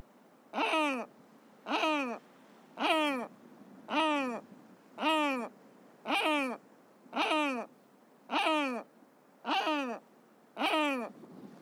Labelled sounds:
Great Black-backed Gull (Larus marinus)
- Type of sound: alarm call, call
- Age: adult
- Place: Île du Loc'h, France
- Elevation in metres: 0
- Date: 2023-05-22 10:30
- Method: in the hand
- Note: nesting adult (population monitoring mission)